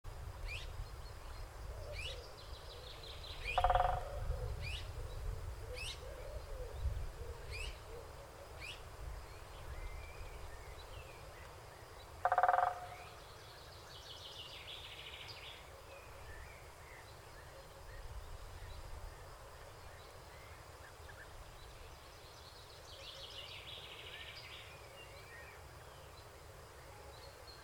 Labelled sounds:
Great Spotted Woodpecker (Dendrocopos major)
- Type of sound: drumming
- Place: río jándula, sierra de andújar, jaén, andalucía, Spain
- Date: 2017-04-19